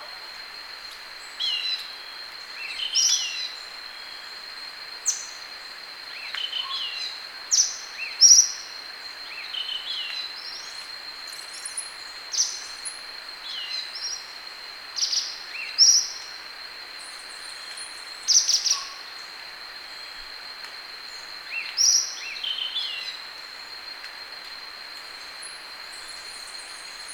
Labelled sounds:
Bronze-green Euphonia (Euphonia mesochrysa)
- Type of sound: call, song
- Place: La Guatemala, along the Rio Zuñag, Tungurahua, Ecuador
- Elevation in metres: 1300
- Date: 2011-01-03
- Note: Loud chipping notes and nasal calls